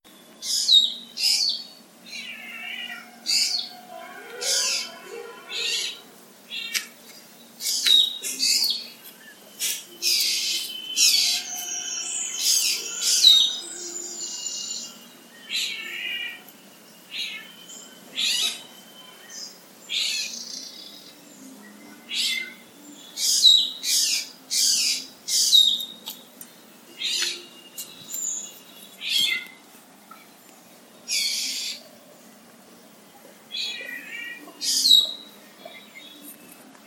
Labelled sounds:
Black Drongo (Dicrurus macrocercus)
- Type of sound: alarm call
- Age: adult
- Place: Dankuni, Hooghly, West Bengal, India
- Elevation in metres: 10
- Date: 2020-08-28 08:30
- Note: A mongoose came and the bird was screaming to chase it away